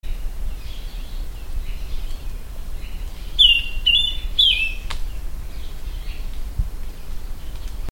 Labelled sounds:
Greenish Schiffornis (Schiffornis virescens)
- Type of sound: song
- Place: Itajaí-mirim, Parque Nacional da Serra do Itajaí, Presidente Nereu, Santa Catarina, Brazil
- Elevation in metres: 450
- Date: 2009-04-03